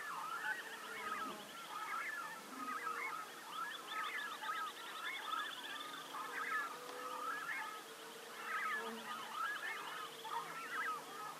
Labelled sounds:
Southern Screamer (Chauna torquata)
- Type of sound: duet